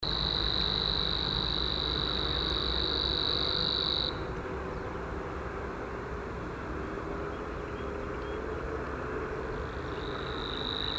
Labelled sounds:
Savi's Warbler (Locustella luscinioides)
- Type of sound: song
- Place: Iseo, Brescia, Lombardy, Italy
- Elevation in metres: 180
- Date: 2013-04-24 20:14